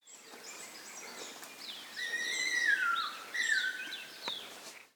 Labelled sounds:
Cuckoo Roller (Leptosomus discolor)
- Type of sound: call
- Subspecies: gracilis
- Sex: male
- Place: above Mvouni, Grand Comoro, Comoros
- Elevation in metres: 1300
- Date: 2012-11-08 07:30